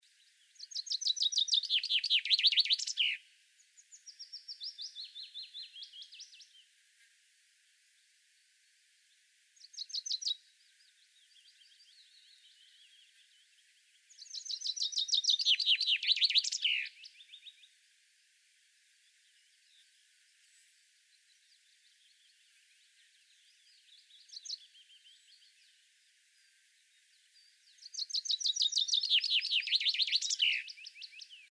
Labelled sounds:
Common Chaffinch (Fringilla coelebs)
- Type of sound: song
- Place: Beacon Hill, Northumberland, United Kingdom
- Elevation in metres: 186
- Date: 2011-04-24 11:00